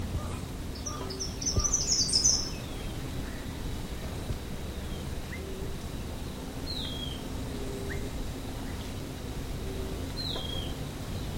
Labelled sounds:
Grey-throated Warbler (Myiothlypis cinereicollis)
- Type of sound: song
- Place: Ocaña, Agua de la Virgen, Cerro de la virgen, Norte de Santander, Colombia
- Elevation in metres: 1600
- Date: 2005-07-29 6:48